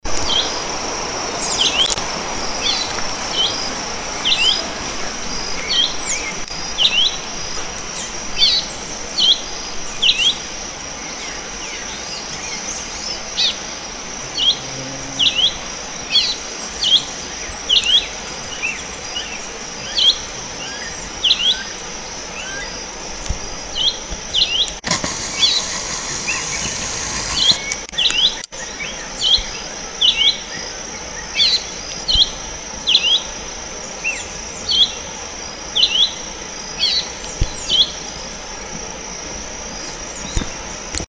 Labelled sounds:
Crimson-backed Tanager (Ramphocelus dimidiatus)
- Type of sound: song
- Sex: male
- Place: Libano, Tolima, Colombia
- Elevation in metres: 1530
- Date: 2013-03-08 16:30